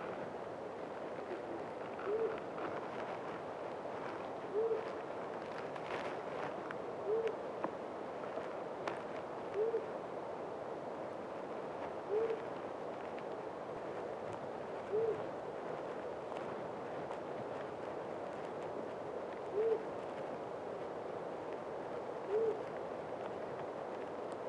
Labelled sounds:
Flammulated Owl (Psiloscops flammeolus)
- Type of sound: song